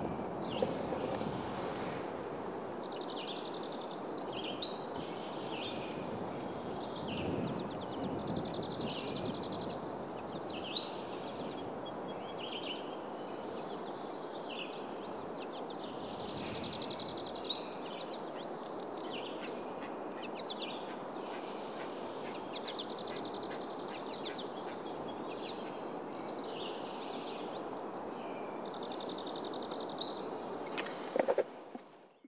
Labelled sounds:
American Redstart (Setophaga ruticilla)